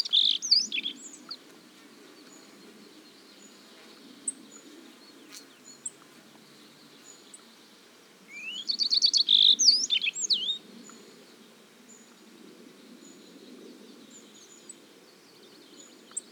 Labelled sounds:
Yellow-browed Bunting (Emberiza chrysophrys)